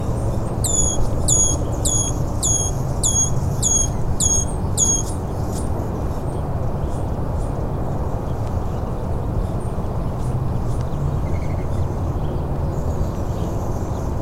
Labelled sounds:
Violet-crowned Hummingbird (Leucolia violiceps)
- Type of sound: song, squee song
- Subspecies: ellioti
- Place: 3919 N Vine Ave, Tucson, Arizona, United States
- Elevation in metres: 700
- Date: 2011-02-07 07:05